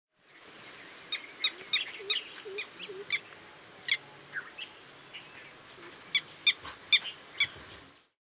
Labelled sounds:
Red-wattled Lapwing (Vanellus indicus)